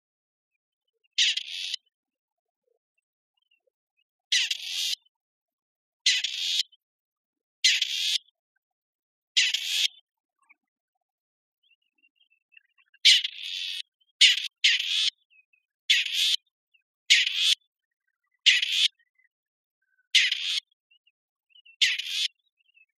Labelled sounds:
Grey Partridge (Perdix perdix)
- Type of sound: call
- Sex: male
- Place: Laarne, East Flanders, Flemish Region, Belgium
- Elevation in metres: 10
- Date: 2006-06-14 17:00
- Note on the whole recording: Locatie: Kalkense Meersen, Langendonk, Grasland / hooiland met sloten en rietboorden